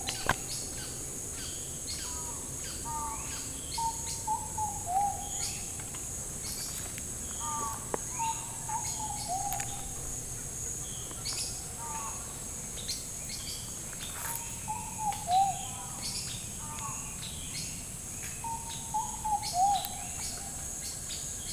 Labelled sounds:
Blue-black Grosbeak (Cyanoloxia cyanoides)
- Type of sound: call
- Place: La Selva Biological Station, Costa Rica
- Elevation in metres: 50
- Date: 2018-03-12 15:00